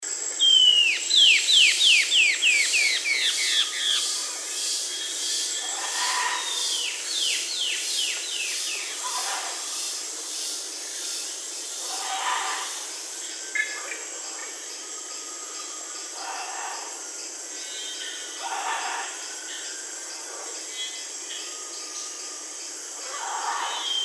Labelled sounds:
White-breasted Antbird (Rhegmatorhina hoffmannsi)
- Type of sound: song
- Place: Pousada Rio Roosevelt, AM, Brazil
- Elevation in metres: 100
- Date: 2008-10-30 17:32
- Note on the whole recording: A pair presumably heading to night roost, no ants detected